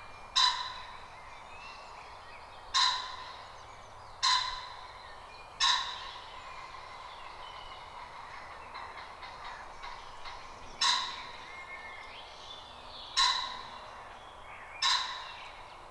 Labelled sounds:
Common Pheasant (Phasianus colchicus)
- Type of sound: call